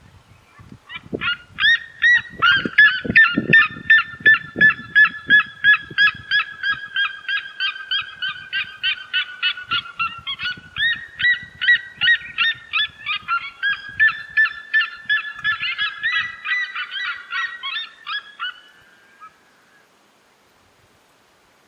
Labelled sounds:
Red-legged Seriema (Cariama cristata)
- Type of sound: song
- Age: adult
- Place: Taquaral de Goiás, Taquaral de Goiás, Goiás, Brazil
- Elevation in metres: 750
- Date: 2022-02-03 12:22